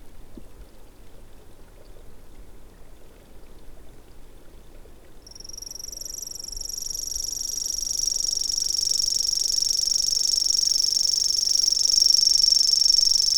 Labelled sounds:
Common Grasshopper Warbler (Locustella naevia)
- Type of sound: song